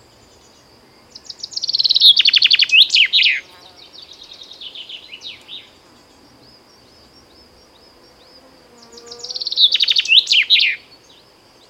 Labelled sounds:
Common Chaffinch (Fringilla coelebs)